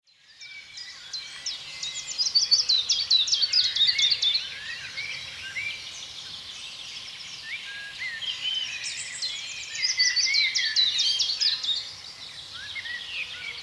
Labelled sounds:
Willow Warbler (Phylloscopus trochilus)
- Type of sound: song, mixed song
- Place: Naturpark Stromberg-Heuchelberg, Baden-Württemberg, Germany
- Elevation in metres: 300
- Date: 2015-05-04